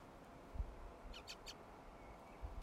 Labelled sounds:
Ring Ouzel (Turdus torquatus)
- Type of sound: call
- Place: Muotathal, Schwyz, Schwyz, Switzerland
- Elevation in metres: 750
- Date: 2019-04-05 19:30